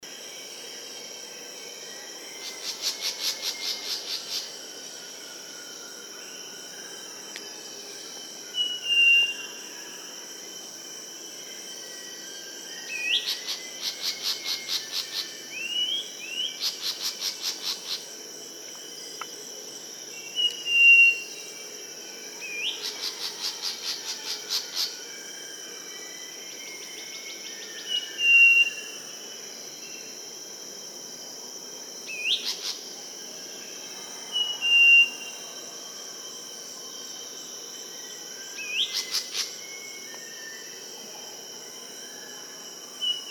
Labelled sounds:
Rufous-winged Philentoma (Philentoma pyrhoptera)
- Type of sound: song
- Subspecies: pyrhoptera
- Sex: male
- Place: Kubah National Park, nr Park HQ, Sarawak, Malaysia
- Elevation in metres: 180
- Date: 2014-02-15 08:00